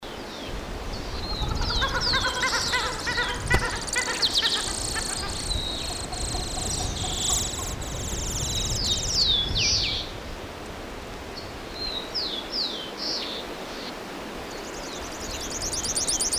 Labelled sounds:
Grassland Yellow Finch (Sicalis luteola)
- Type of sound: song
- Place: Choapa estuary, Chile
- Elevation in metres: 10
- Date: 2008-10-12 17:00